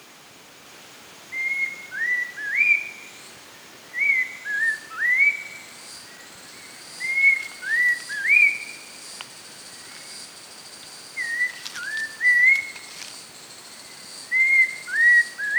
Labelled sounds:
Abbott's Babbler (Malacocincla abbotti)
- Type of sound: song
- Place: Khao Yai National Park, Thailand
- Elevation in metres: 750
- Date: 1983-03-09 09:10
- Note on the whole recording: Two in undergrowth at forest edge near park HQ. Same birds as XC669913